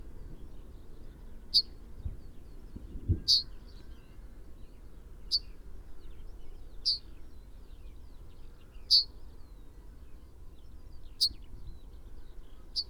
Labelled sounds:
Yellowhammer (Emberiza citrinella)
- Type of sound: call, flight call
- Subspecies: citrinella
- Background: Rook (Corvus frugilegus)
- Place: Ryedale District (near West Heslerton), North Yorkshire, England, United Kingdom
- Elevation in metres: 170
- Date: 2018-03-14 06:07
- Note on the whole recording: Yellowhammer call ... not filtered ... parabolic ... background noise